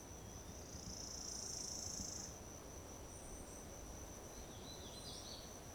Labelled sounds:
Worm-eating Warbler (Helmitheros vermivorum)
- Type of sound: song
- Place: 7 (near Goldonna), Natchitoches Parish, Louisiana, United States
- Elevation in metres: 40
- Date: 2014-07-07 09:59
- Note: Breeding. Natural. No p-b. Short playback after this. Bird then moved closer in sight after singing- but bad wind